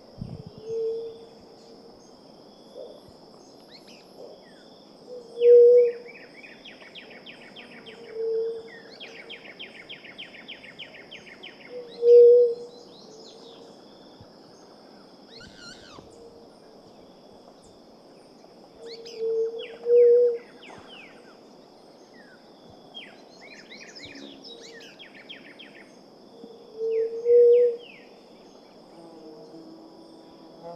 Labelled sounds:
White-tipped Dove (Leptotila verreauxi)
- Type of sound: song